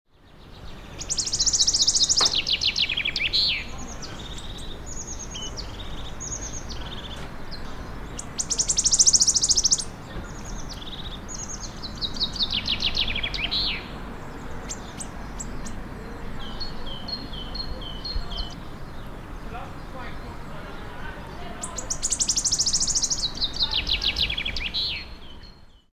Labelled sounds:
Wood Warbler (Phylloscopus sibilatrix)
- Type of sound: song
- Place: Delta de la Dranse, Haute-Savoie, France
- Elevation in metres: 380
- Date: 2013-05-02